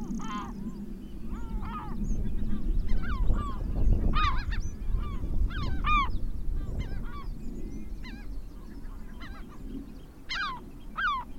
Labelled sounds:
Laughing Gull (Leucophaeus atricilla)